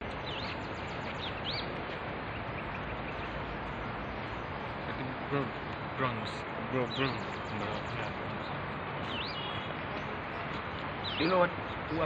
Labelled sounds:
Bronzy Sunbird (Nectarinia kilimensis)
- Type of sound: call
- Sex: female, male
- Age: adult
- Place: National Museums of Kenya, Nairobi, Kenya
- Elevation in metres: 1700
- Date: 2021-09-15 10:51
- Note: foraging